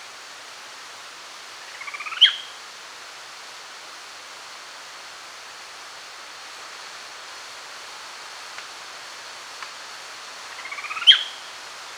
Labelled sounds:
Greyish Mourner (Rhytipterna simplex)
- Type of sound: call, song
- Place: Rio Cristina, Sertão de Barra do Una, São Sebastião, São Paulo, Brazil
- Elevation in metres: 30
- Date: 2000-04-29 07:40
- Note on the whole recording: DCB 312-2